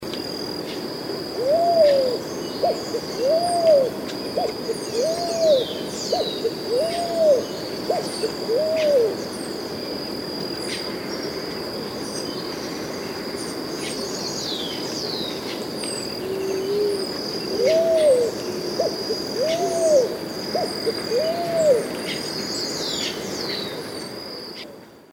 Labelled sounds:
Pale-vented Pigeon (Patagioenas cayennensis)
- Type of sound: song
- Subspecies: pallidicrissa
- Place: SFF Otun-Quimbaya, Pereira, Risaralda, C Andes, Colombia
- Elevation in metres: 1875
- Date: 2012-04-24 17:07
- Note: In grounds of lodge